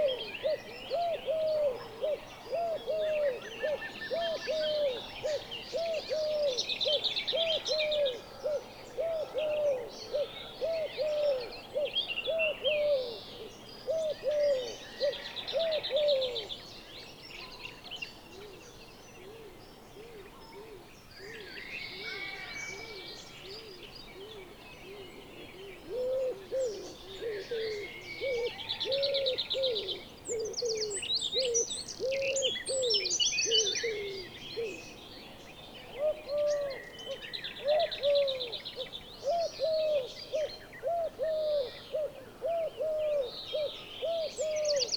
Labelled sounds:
Eurasian Collared Dove (Streptopelia decaocto)
- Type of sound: song